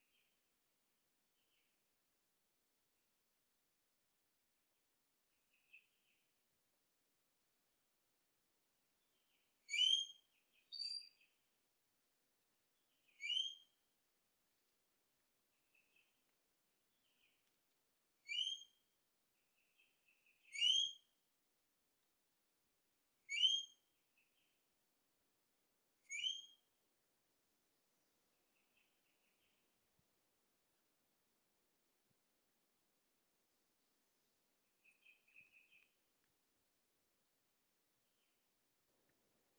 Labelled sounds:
Indochinese Green Magpie (Cissa hypoleuca)
- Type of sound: call